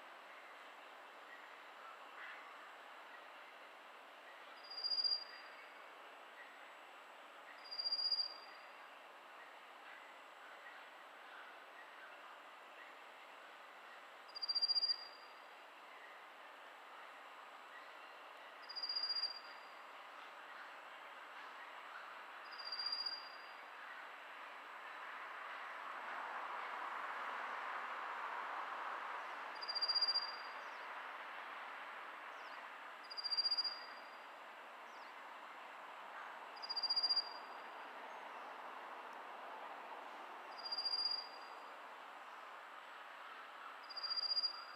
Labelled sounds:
Rufous-faced Warbler (Abroscopus albogularis)
- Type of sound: song